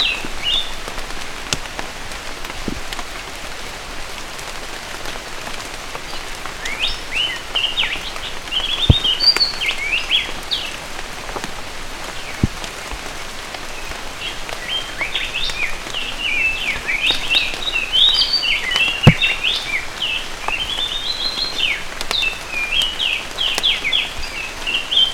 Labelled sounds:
White-chinned Myzomela (Myzomela albigula)
- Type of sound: song